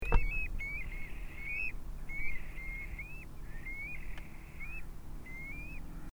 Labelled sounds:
Eurasian Stone-curlew (Burhinus oedicnemus)
- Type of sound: call
- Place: Great Britain (near Tuddenham), Suffolk, England, United Kingdom
- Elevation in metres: 10
- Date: 2020-07-17 17:30
- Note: Calls from family group, possibly in response to distant quad bikes